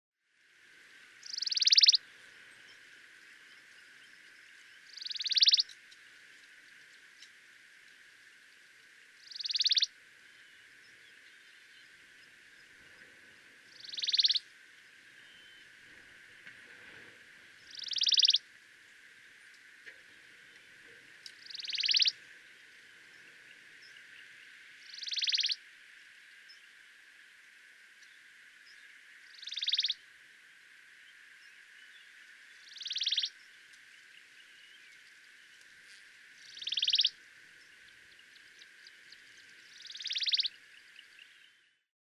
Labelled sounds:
Grey-backed Cisticola (Cisticola subruficapilla)
- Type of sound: song
- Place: Bain's Kloof, Wellington, Western Cape, South Africa
- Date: 2017-09-17 14:30